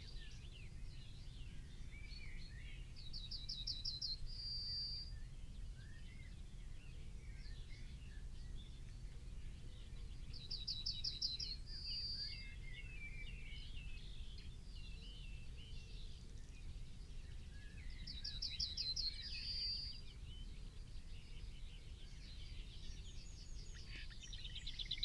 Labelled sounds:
Common Blackbird (Turdus merula)